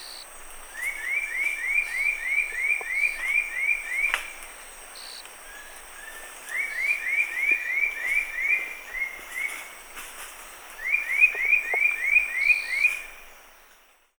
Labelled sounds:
Citron-bellied Attila (Attila citriniventris)
- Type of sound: canto